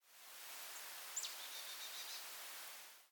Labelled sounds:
Marsh Tit (Poecile palustris)
- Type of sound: call
- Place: Genova, Città Metropolitana di Genova, Liguria, Italy
- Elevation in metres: 440
- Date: 2020-12-07 08:08